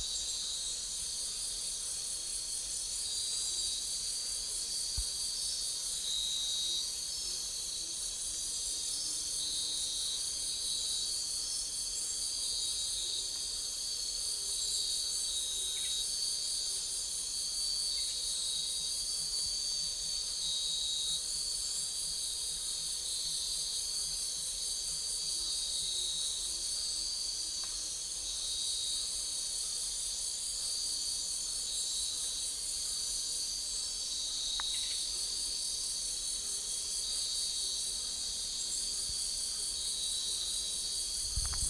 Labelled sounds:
Sclater's Crowned Pigeon (Goura sclaterii)
- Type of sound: song